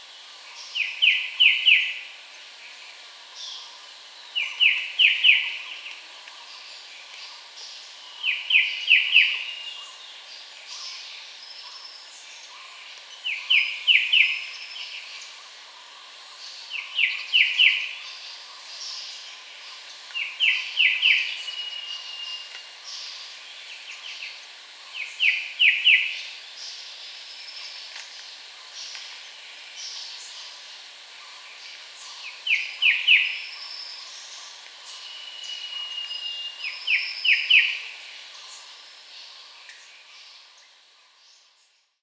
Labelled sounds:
Blyth's Shrike-babbler (Pteruthius aeralatus)
- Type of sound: song